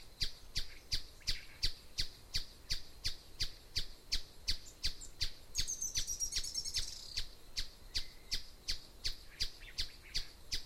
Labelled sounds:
Planalto Tapaculo (Scytalopus pachecoi)
- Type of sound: song